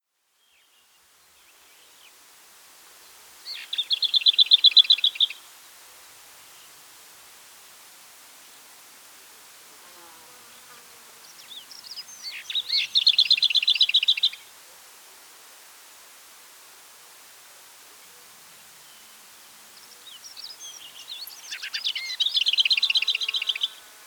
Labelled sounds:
Lesser Whitethroat (Curruca curruca)
- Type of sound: song
- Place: Malga San Giorgio, Lessinia, Verona, Veneto, Italy
- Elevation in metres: 1500
- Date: 2013-05-12 09:30